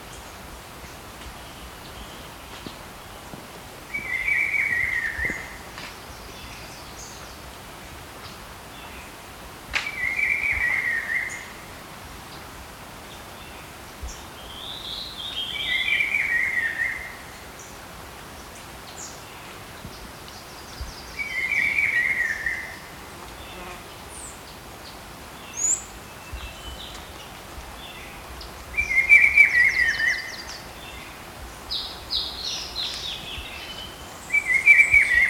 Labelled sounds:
Black-billed Peppershrike (Cyclarhis nigrirostris)
- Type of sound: song